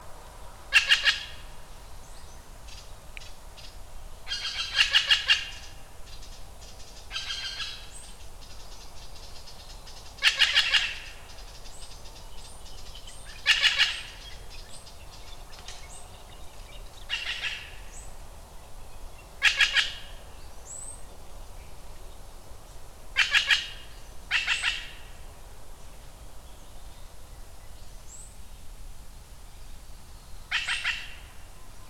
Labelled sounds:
Tufted Jay (Cyanocorax dickeyi)
- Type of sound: call
- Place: Barranca Rancho Liebre, Sinaloa, Mexico
- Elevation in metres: 1900
- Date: 2002-04-03 06:30
- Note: ID certainty 100%. (Archiv. tape 145 side B track 21 seq. A)